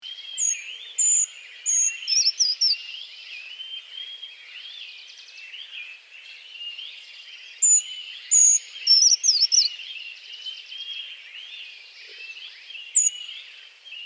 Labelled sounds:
Brown Creeper (Certhia americana)
- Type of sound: song
- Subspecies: albescens
- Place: Reef Campground, Carr Canyon, Cochise Co., Arizona, United States
- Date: 2009-05-21 05:38